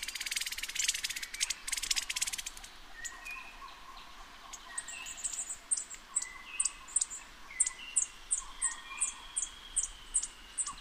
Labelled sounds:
Grey-crowned Tetraka (Xanthomixis cinereiceps)
- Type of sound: call